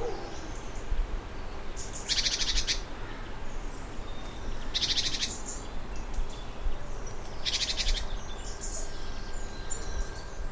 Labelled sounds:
Great Tit (Parus major)
- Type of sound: call